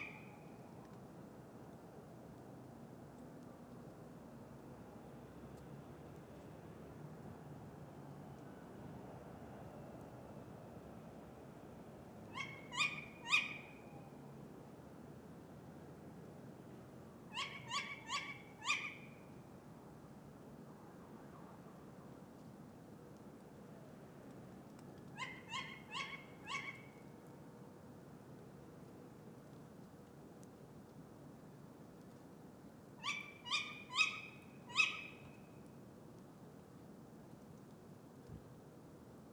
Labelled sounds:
Tawny Owl (Strix aluco)
- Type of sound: call